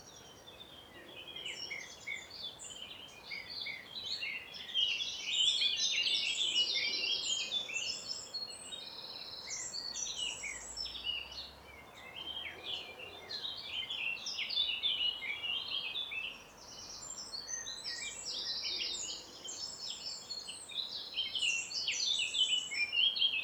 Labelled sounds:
Common Wood Pigeon (Columba palumbus)
- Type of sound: song